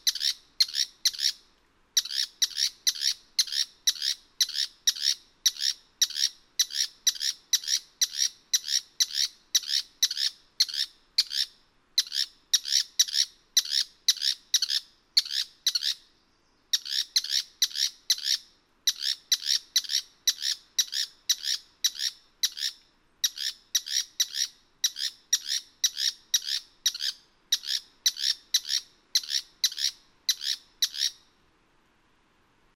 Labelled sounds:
Streak-breasted Treehunter (Thripadectes rufobrunneus)
- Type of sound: song